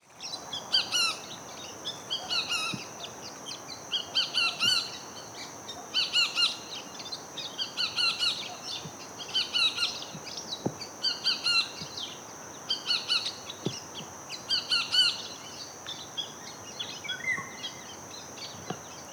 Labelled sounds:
Eurasian Golden Oriole (Oriolus oriolus)
- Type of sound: call, flight call, song
- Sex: female, male
- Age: adult, juvenile
- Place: Lagoa da Aldeia Nova, Vila Real de Santo António, Faro, Portugal
- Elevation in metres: 0
- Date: 2022-08-13 10:54
- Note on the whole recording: Cinco aves. Um macho, uma fêmea e três juvenis. / Five birds. One male, one female and three juveniles. Recorder: Zoom H1n Windscreen: Zoom WSU-1 Editing: Audacity (High-pass filter 250Hz/6dB, sound normalized to -3dB)